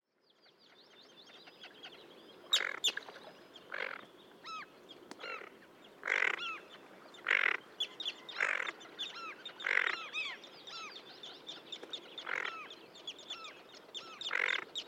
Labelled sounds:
Tufted Duck (Aythya fuligula)
- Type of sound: call
- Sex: female
- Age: adult
- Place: Robertsfors Ö, Robertsfors Municipality, Västerbottens län, Sweden
- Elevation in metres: 0
- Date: 2022-07-10 08:00